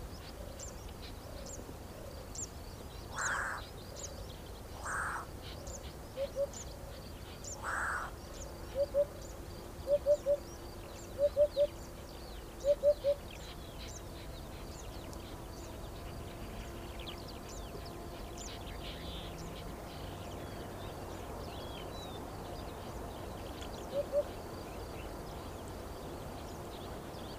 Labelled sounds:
Eurasian Hoopoe (Upupa epops)
- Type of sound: song